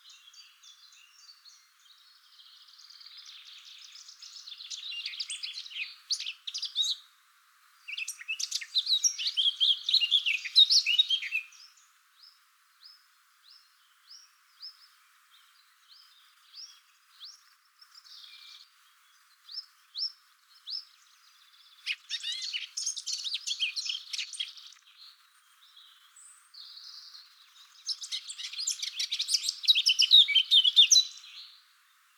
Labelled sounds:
Eurasian Blackcap (Sylvia atricapilla)
- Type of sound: song